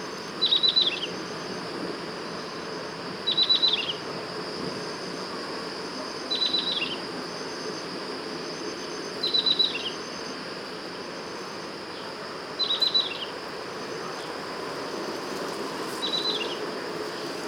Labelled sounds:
Yellow-bellied Prinia (Prinia flaviventris)
- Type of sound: call